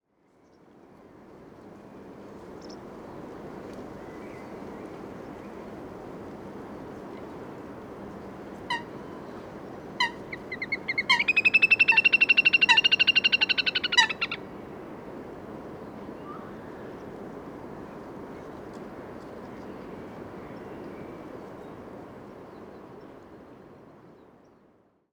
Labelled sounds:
Little Grebe (Tachybaptus ruficollis)
- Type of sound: song
- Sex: male
- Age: adult
- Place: Lektorsstigen (near Stockholm), Stockholm Municipality, Stockholms län, Sweden
- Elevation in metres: 20
- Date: 2023-04-30 12:00
- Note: Display on breeding territory